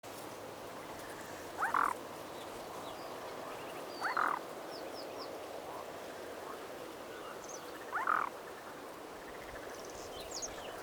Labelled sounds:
Mute Swan (Cygnus olor)
- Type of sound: call
- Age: adult
- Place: Novoe Arlanovo, Yalchiksky District, Chuvashia Republic, Russian Federation
- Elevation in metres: 130
- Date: 2023-06-17 20:30